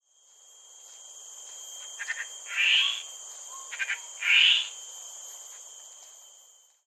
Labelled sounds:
Fluffy-backed Tit-Babbler (Macronus ptilosus)
- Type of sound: song
- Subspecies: ptilosus
- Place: Lenggor Forest, Johor, Malaysia
- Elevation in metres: 50
- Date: 2023-08-05 10:00